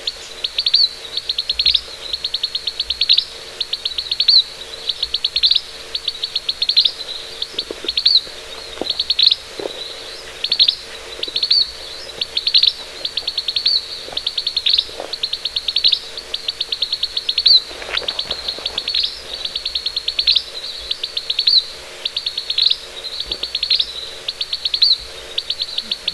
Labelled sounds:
Black-capped Flycatcher (Empidonax atriceps)
- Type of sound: dawn song